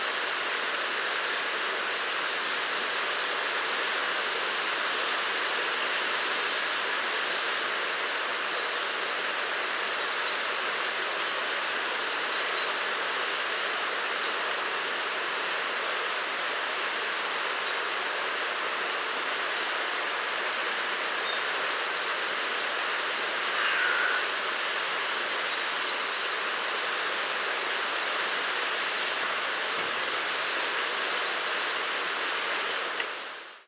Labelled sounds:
Short-toed Treecreeper (Certhia brachydactyla)
- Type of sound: song